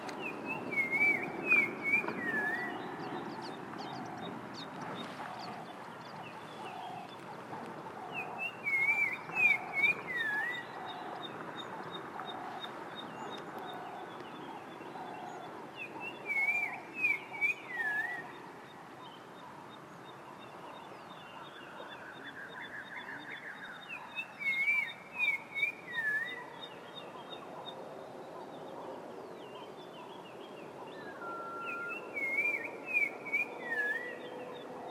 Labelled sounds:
Black-crowned Tchagra (Tchagra senegalus)
- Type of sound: song
- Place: Bizana, Transkei District, Eastern Cape, South Africa
- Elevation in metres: 300
- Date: 2018-11-08 06:00
- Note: Bird heard calling from a small valley near a stream and plantation in the early morning in early summer